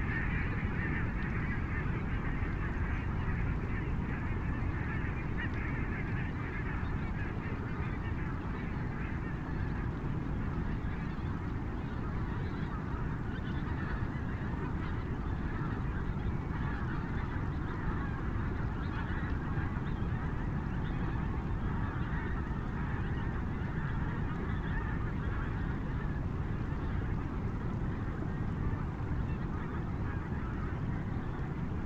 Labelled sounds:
Pink-footed Goose (Anser brachyrhynchus)